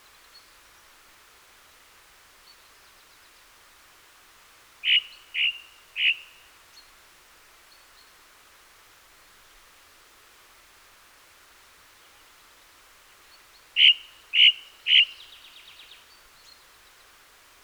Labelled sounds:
Ring Ouzel (Turdus torquatus)
- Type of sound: song